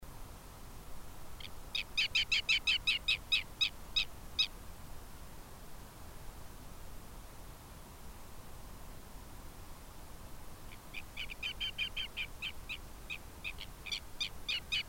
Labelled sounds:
Andean Lapwing (Vanellus resplendens)
- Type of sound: alarm call
- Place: Abra Malaga, Cuzco, Peru
- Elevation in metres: 4000
- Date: 2011-11-18 09:05
- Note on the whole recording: Two agitated birds in grassland/marshy area just over the high pass (when coming from Ollantaytambo). Altitude is a rough estimate. Recorded during foggy/cloudy weather